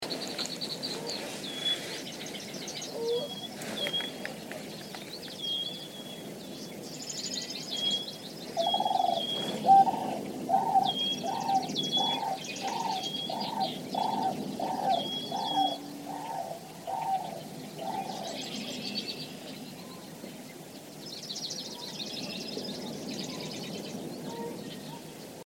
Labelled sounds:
Sandhill Crane (Antigone canadensis)
- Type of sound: call
- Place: Riverton Township (near Glyndon), Clay County, Minnesota, United States
- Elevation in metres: 300
- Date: 2021-05-16 04:45